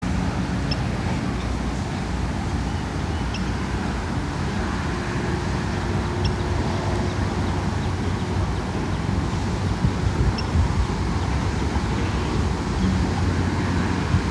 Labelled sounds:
Little Grebe (Tachybaptus ruficollis)
- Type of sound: call
- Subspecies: albescens
- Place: Tambon Lahan, Amphoe Bang Bua Thong, Chang Wat Nonthaburi, Thailand
- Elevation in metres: 0
- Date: 2018-02-14 12:00